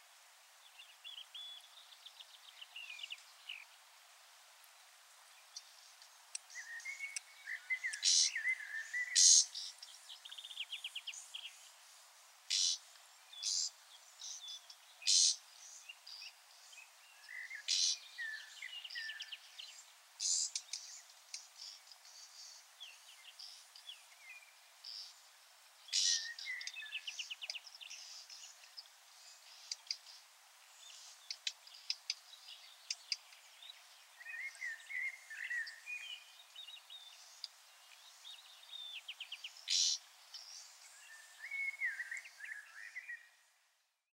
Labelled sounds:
Whinchat (Saxicola rubetra)
- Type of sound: call